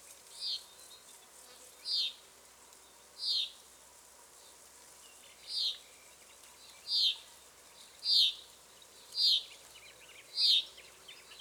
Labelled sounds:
Common Chaffinch (Fringilla coelebs)
- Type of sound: rain call